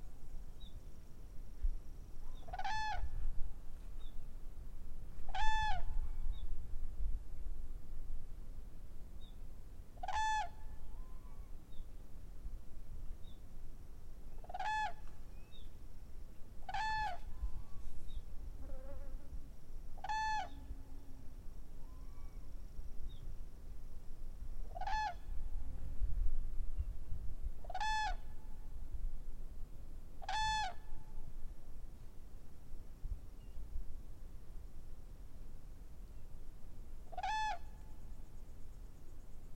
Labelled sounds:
Common Crane (Grus grus)
- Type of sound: call